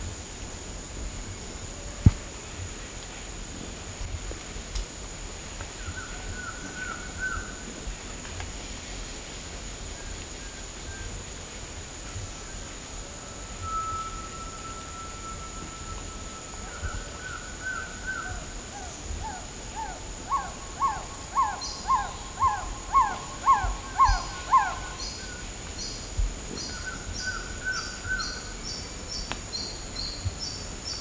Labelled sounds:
Black-tailed Trogon (Trogon melanurus)
- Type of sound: call